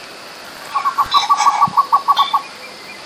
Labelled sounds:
Bare-faced Ibis (Phimosus infuscatus)
- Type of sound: alarm call
- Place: Santa Rita do Novo Destino, Goiás, Chácara Jayrson, Brazil
- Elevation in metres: 500
- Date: 2019-06-15 7:32